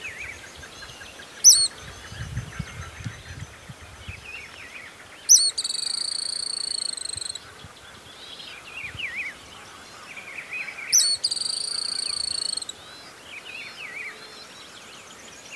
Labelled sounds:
Straneck's Tyrannulet (Serpophaga griseicapilla)
- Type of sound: song
- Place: Blumental, Teniente Primero Manuel Irala Fernández, Presidente Hayes, Paraguay
- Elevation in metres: 110
- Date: 2014-09-21 07:30